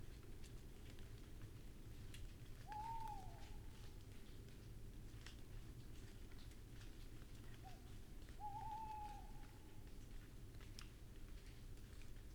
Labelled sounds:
Tawny Owl (Strix aluco)
- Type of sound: call
- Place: Ryedale District, (near Helperthorpe), North Yorkshire, England, United Kingdom
- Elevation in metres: 90
- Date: 2020-11-07 07:02